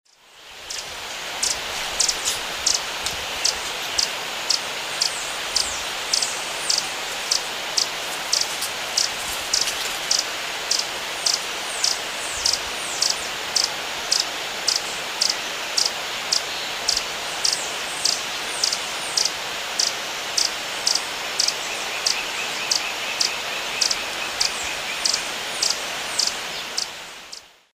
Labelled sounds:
Glittering-throated Emerald (Chionomesa fimbriata)
- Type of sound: call
- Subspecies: fluviatilis
- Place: Zamora-Chinchipe: Río Bombuscaro, Ecuador
- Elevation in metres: 1000